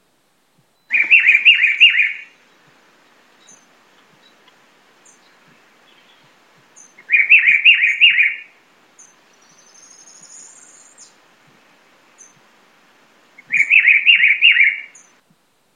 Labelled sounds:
Rufous-browed Peppershrike (Cyclarhis gujanensis)
- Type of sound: song
- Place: Vale do Quilombo, Canela, RS, Brazil
- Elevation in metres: 740
- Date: 2004-07-01 11:00